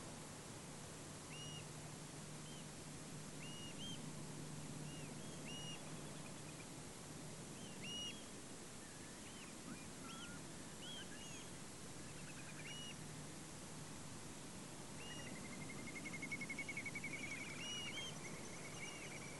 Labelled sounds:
Eurasian Whimbrel (Numenius phaeopus)
- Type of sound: nocturnal flight call
- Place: Coddstown, Wexford, County Wexford, Ireland
- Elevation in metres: 0
- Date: 2022-04-26 00:00